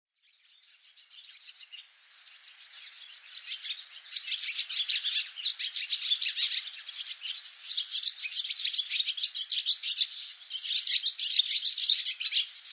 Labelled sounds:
Barn Swallow (Hirundo rustica)
- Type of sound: song
- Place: Laarne, East Flanders, Flemish Region, Belgium
- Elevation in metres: 10
- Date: 2008-08-14 11:00
- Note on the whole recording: Locatie: Kalken dorp, huizen en tuin in woongebied